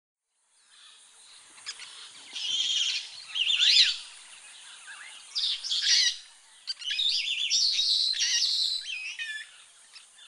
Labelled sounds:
Senegal Parrot (Poicephalus senegalus)
- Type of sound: call
- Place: Janjanbureh, Janjanbureh, Central River, Gambia
- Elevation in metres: 10
- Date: 2018-06-23 17:30